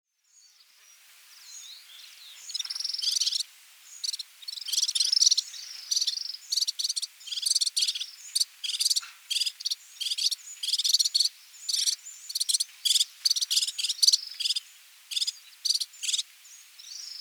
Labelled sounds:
Red-fronted Serin (Serinus pusillus)
- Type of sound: call
- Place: Balshoye Almatinskyi Ozera and further down to Almaty, Kazakhstan
- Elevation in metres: 2200
- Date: 2013-07-17 09:00
- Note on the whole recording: Mostly juveniles calling while foraging. Also adults feeding juveniles